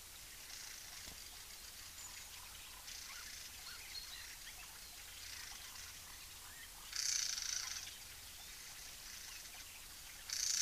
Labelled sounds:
Mistle Thrush (Turdus viscivorus)